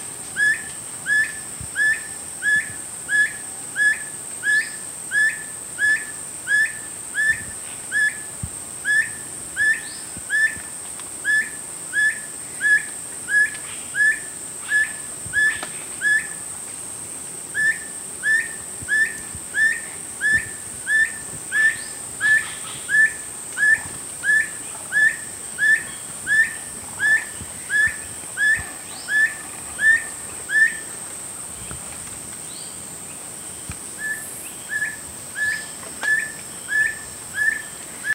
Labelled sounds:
Black Bushbird (Neoctantes niger)
- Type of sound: song